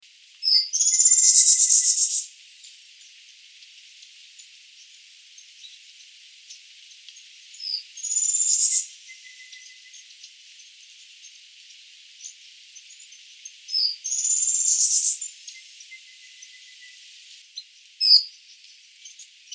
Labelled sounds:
Short-tailed Parrotbill (Neosuthora davidiana)
- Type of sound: call?
- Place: Tam Dao National Park, Vietnam
- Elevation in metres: 1100
- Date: 2010-03-22